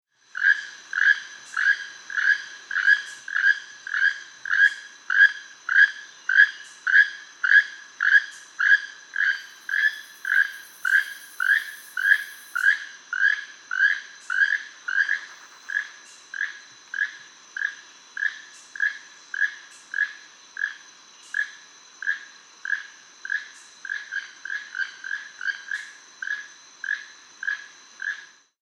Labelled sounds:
Keel-billed Toucan (Ramphastos sulfuratus)
- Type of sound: song
- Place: Las Heliconias Lodge, Alajuela, Costa Rica
- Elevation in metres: 800
- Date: 2010-03-24 17:05